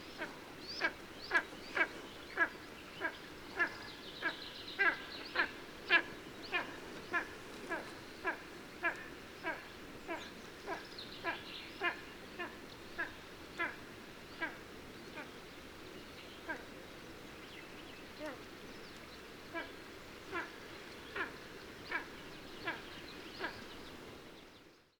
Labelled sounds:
Spanish Imperial Eagle (Aquila adalberti)
- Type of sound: call
- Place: PN de Monfrague, Extremadura, Spain
- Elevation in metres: 280
- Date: 2013-04-03 16:18
- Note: Call of breeding bird